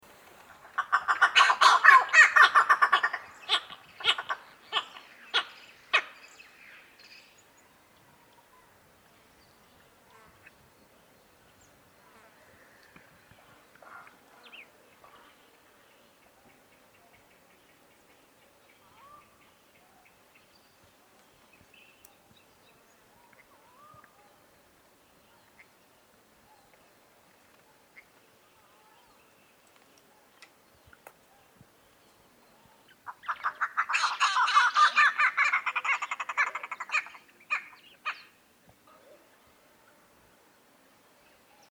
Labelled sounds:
Bare-faced Go-away-bird (Crinifer personatus)
- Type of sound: song
- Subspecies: personatus
- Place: Bishangari Lodge, Lake Langano, Oromia, Ethiopia
- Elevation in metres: 1600
- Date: 2015-12-24